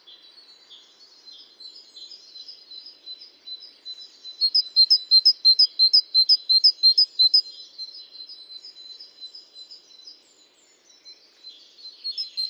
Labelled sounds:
Great Tit (Parus major)
- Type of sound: song